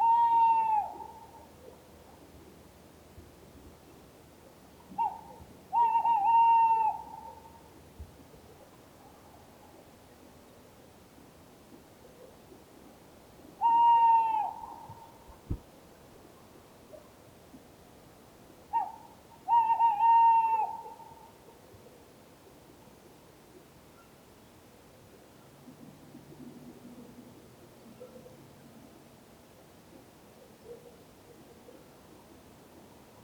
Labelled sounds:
Tawny Owl (Strix aluco)
- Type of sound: song